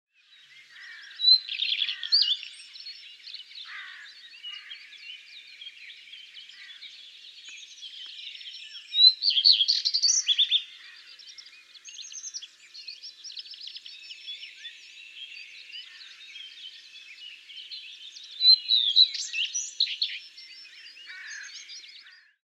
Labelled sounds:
Common Redstart (Phoenicurus phoenicurus)
- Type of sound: song
- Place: Le Dévoluy, Hautes-Alpes, Provence-Alpes-Côte d'Azur, France
- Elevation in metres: 1000
- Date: 2011-05-17